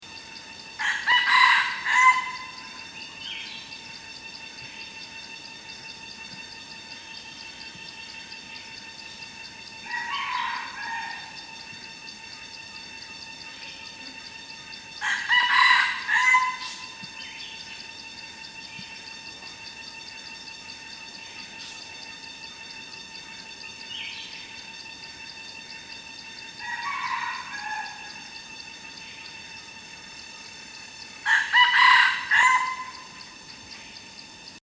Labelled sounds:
Red Junglefowl (Gallus gallus)
- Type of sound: song
- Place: Cat Tien National Park, Cochinchina, Vietnam